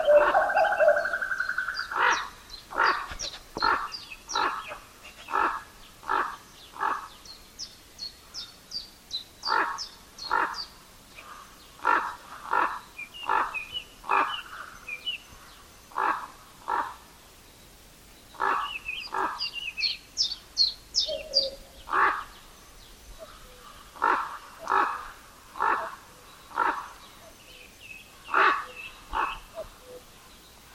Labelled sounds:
Northern Raven (Corvus corax)
- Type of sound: call